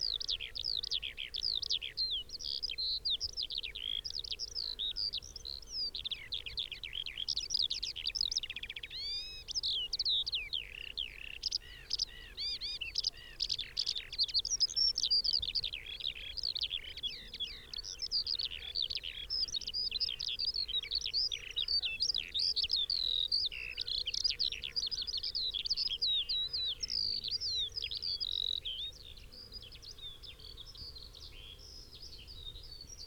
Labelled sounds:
Eurasian Skylark (Alauda arvensis)
- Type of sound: song